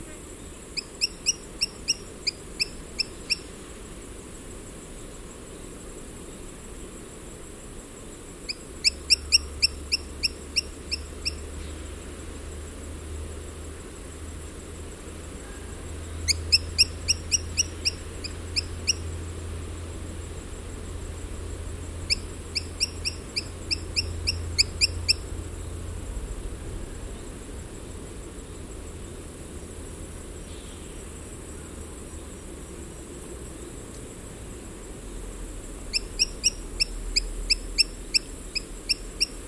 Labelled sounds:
Frances's Sparrowhawk (Accipiter francesiae)
- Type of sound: call
- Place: Ankarafantsika Nature Reserve, plateau, Madagascar
- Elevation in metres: 150
- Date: 2017-11-15 10:30